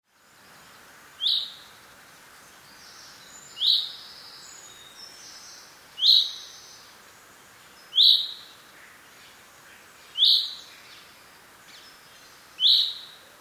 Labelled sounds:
Common Chaffinch (Fringilla coelebs)
- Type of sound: call
- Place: Terveken, Wassenaar, ZH, Netherlands
- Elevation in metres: 3
- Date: 2011-07-04 06:15
- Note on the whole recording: Rain-call. [52.135, 4.386]